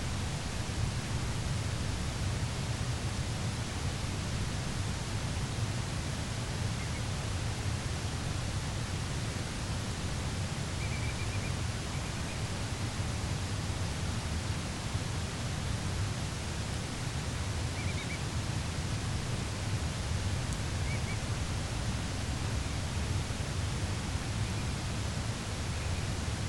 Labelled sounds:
Eurasian Whimbrel (Numenius phaeopus)
- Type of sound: nocturnal flight call